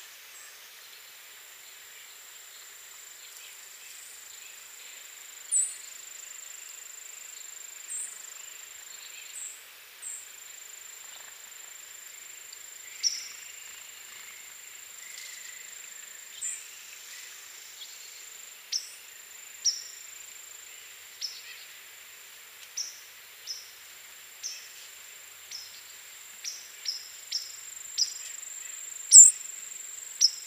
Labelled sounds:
White-throated Sparrow (Zonotrichia albicollis)
- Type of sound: call